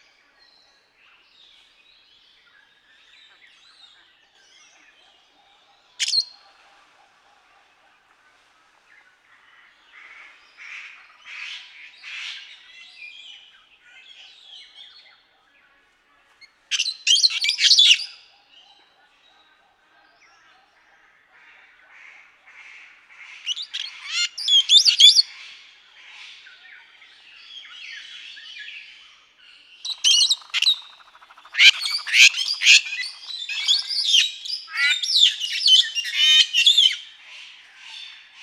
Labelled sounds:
Yellow-fronted Parrot (Poicephalus flavifrons)
- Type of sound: call